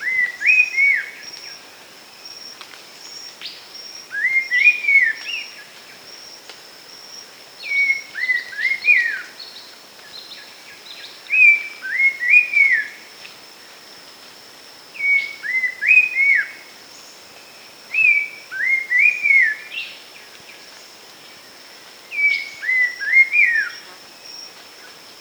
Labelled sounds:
Abbott's Babbler (Malacocincla abbotti)
- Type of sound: song